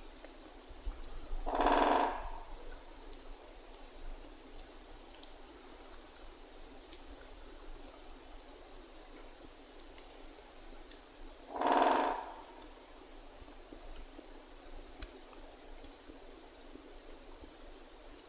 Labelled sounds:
Great Spotted Woodpecker (Dendrocopos major)
- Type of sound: drumming